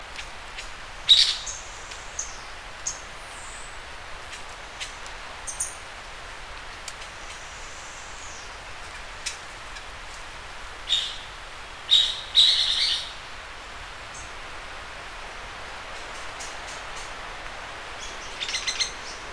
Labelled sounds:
White-spotted Woodpecker (Veniliornis spilogaster)
- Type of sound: call
- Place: Intervales National Park, Sao Paulo, Brazil
- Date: 2004-08-05 11:30
- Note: ID certainty 100%. (Archiv. tape 331 side A track 44 seq. A)